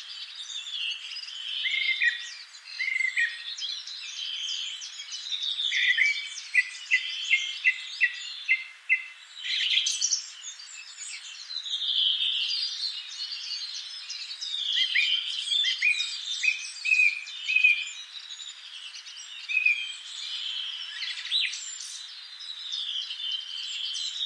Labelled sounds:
Song Thrush (Turdus philomelos)
- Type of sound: song